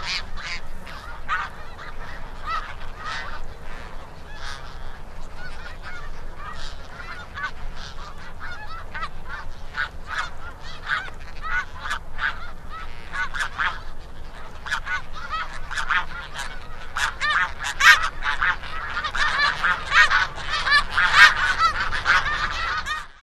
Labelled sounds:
Snow Goose (Anser caerulescens)
- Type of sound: call